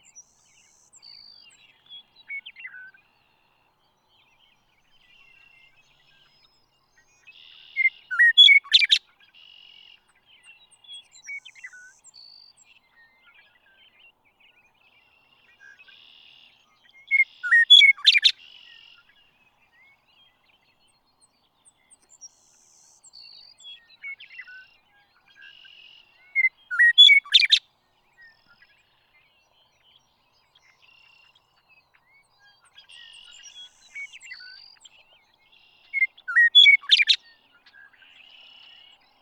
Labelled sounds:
Western Meadowlark (Sturnella neglecta)
- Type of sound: song